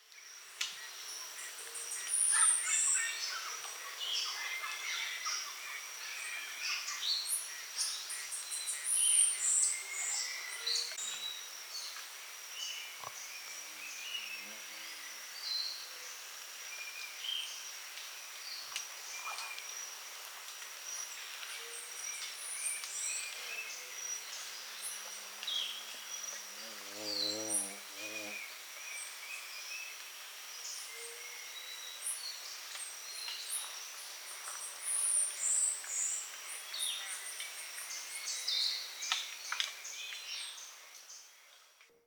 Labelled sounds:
Pectoral Sparrow (Arremon taciturnus)
- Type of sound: song
- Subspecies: axillaris
- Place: Finca La Fortuna, Vereda Caribabare, Tame, Arauca, Colombia
- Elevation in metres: 295
- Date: 2015-03-30 06:20